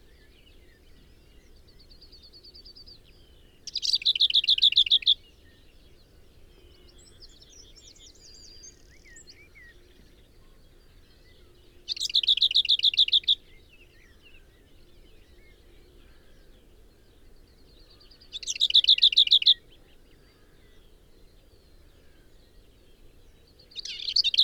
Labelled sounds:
Lesser Whitethroat (Curruca curruca)
- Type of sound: song